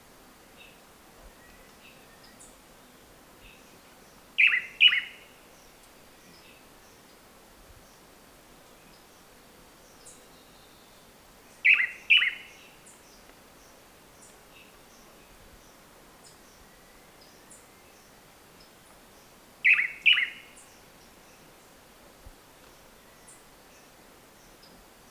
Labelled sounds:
Blue Manakin (Chiroxiphia caudata)
- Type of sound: call